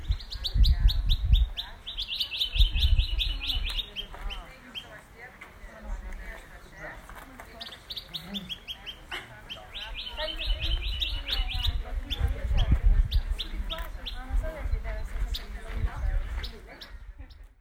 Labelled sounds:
Western Rock Nuthatch (Sitta neumayer)
- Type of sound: song
- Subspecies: neumayer
- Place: Delfi, Central Greece, Greece
- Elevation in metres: 550
- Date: 2018-08-16 16:00
- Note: A pair duetting on top of a column of the Apollo's temple